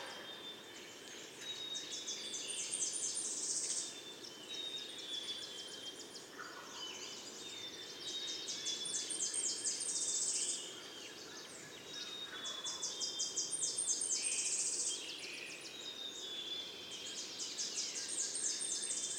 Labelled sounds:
Wild Turkey (Meleagris gallopavo)
- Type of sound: song